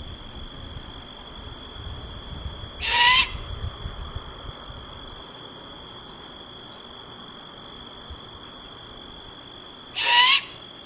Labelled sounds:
Great Horned Owl (Bubo virginianus)
- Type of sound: begging call